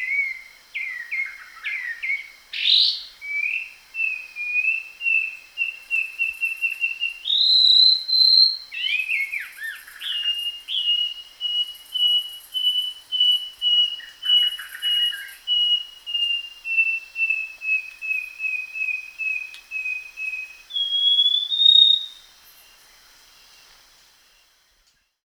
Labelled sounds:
Grey-winged Robin-Chat (Cossypha polioptera)
- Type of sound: song